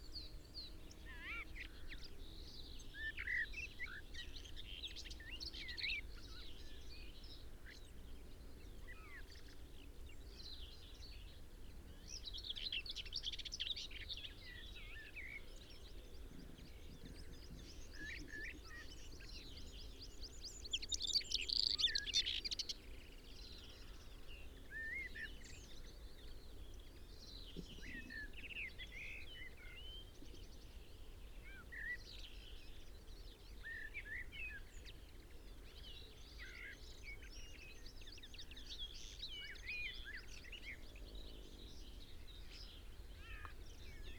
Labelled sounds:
Common Whitethroat (Curruca communis)
- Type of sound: song